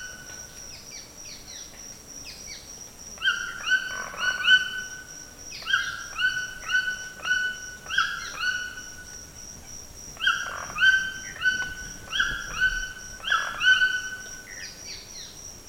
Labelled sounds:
White-throated Toucan (Ramphastos tucanus)
- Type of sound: song